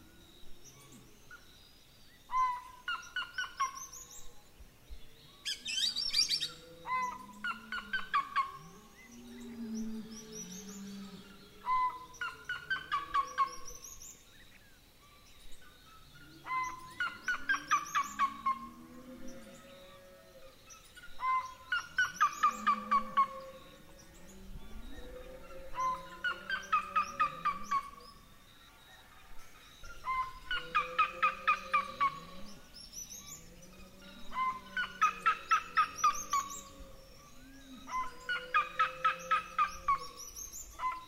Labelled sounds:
Black-legged Seriema (Chunga burmeisteri)
- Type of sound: song